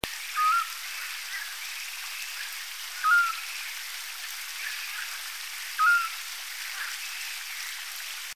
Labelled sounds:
Eurasian Scops Owl (Otus scops)
- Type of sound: song
- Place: Lesvos, Northern Aegean, Decentralized Administration of the Aegean, Greece
- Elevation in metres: 30
- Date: 2013-05-28 20:23